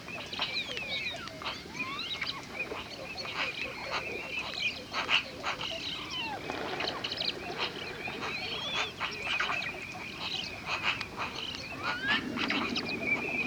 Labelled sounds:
Eurasian Magpie (Pica pica)
- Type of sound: song
- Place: Radonvilliers, Aube, Grand Est, France
- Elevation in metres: 140
- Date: 2022-01-01 08:00